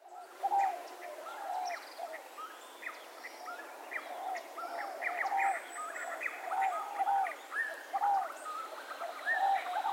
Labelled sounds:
Inca Dove (Columbina inca)
- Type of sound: call
- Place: Guanacaste, Costa Rica
- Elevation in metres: 10
- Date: 2015-03-23 06:30
- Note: Believe this to be Inca Dove. My notes are poor on this recording but I believe I was standing directly underneath it as it sat on a telephone wire